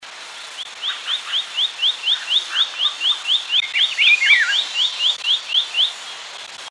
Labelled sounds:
Scrub Greenlet (Hylophilus flavipes)
- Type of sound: song
- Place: Finca La Pradera, Parroquia Remolinos, Municipio Puerto Lopez, Meta, Colombia
- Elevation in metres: 400
- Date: 2000-04-19